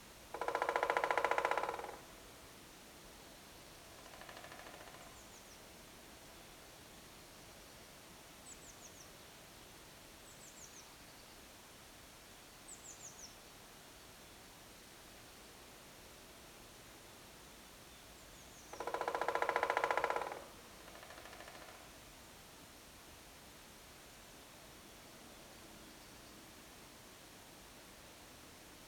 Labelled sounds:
Eurasian Three-toed Woodpecker (Picoides tridactylus)
- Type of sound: drumming